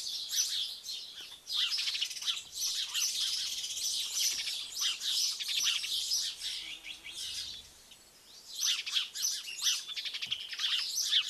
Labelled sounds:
House Sparrow (Passer domesticus)